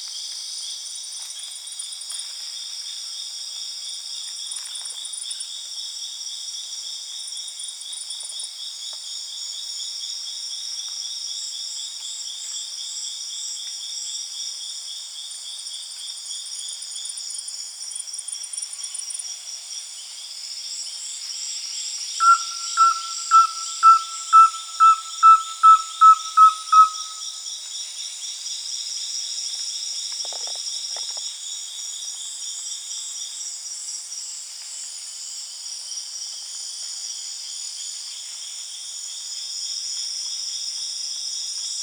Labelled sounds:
Rusty-belted Tapaculo (Liosceles thoracicus)
- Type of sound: song